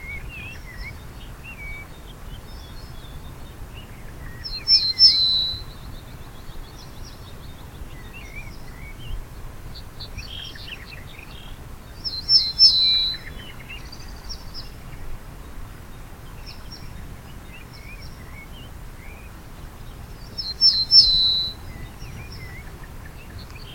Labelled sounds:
Cretzschmar's Bunting (Emberiza caesia)
- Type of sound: song